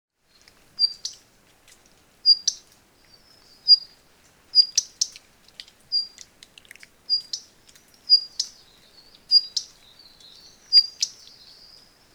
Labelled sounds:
Slaty-blue Flycatcher (Ficedula tricolor)
- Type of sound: call
- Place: Sau Kharak, Uttarakhand, India
- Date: 2019-07-10 10:01